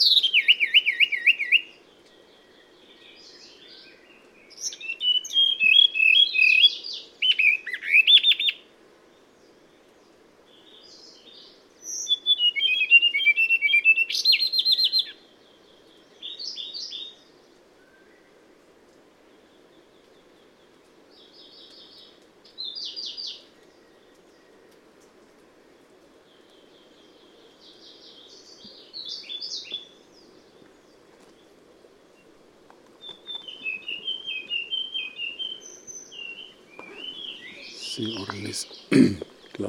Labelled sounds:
Chinese Blue Flycatcher (Cyornis glaucicomans)
- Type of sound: song